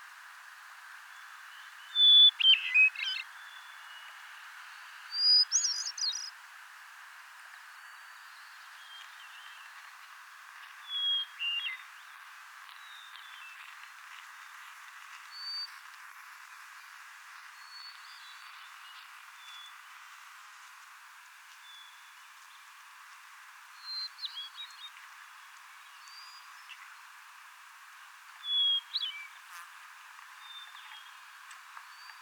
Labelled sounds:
Hermit Thrush (Catharus guttatus)
- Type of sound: song